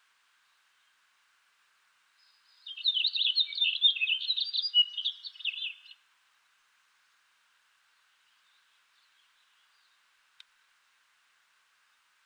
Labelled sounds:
Cassin's Finch (Haemorhous cassinii)
- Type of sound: song